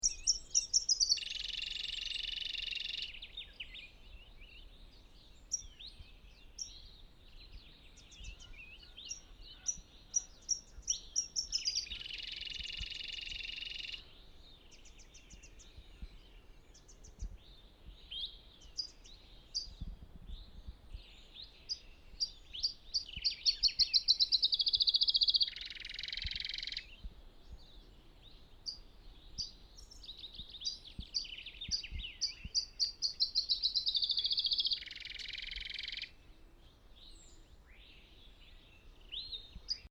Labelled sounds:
Knysna Warbler (Bradypterus sylvaticus)
- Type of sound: song
- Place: Victoria Bay, South Cape DC, Western Cape, South Africa
- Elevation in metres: 30
- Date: 2011-09-28 07:00
- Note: Bird seen in mixed flock, singing while moving through trees. Habitat: Trees in gully alongside road, close to shore. Recording filtered to remove wind and ocean noise